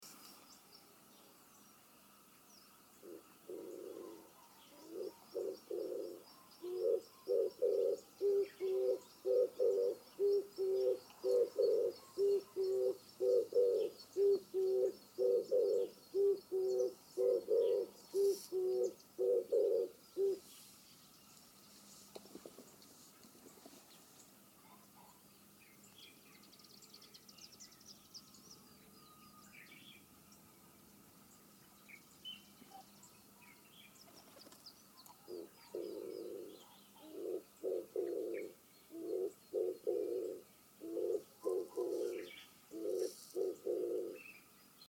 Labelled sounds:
Oriental Turtle Dove (Streptopelia orientalis)
- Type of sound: call
- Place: Cape Nanhui, China
- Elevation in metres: 0
- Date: 2021-05-05 12:36